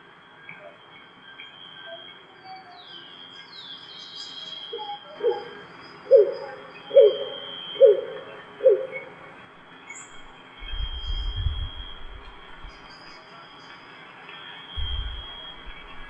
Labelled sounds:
Mottled Owl (Strix virgata)
- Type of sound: song